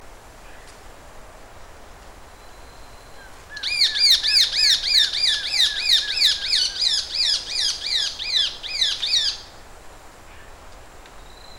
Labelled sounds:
White-collared Foliage-gleaner (Anabazenops fuscus)
- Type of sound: call
- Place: Itatiaia National Park, Rio de Janeiro, Brazil
- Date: 2004-07-29 17:00
- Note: ID certainty 100%. (Archiv. tape 327 side A track 22 seq. C)